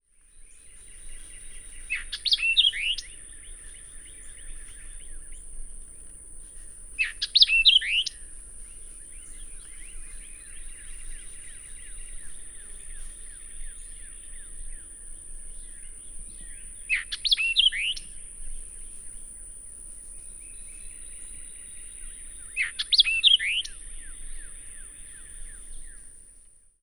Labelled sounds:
White-eyed Vireo (Vireo griseus)
- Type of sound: song
- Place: Welder Wildlife Refuge, San Patricio County, Texas, United States
- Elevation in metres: 12
- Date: 2008-05-28 19:29